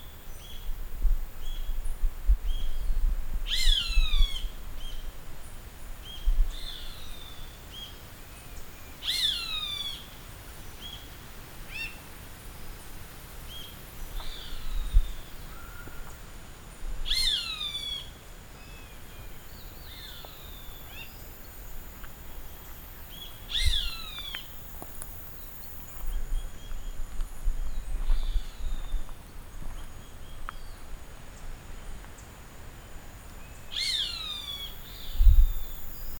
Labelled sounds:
Roadside Hawk (Rupornis magnirostris)
- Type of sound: song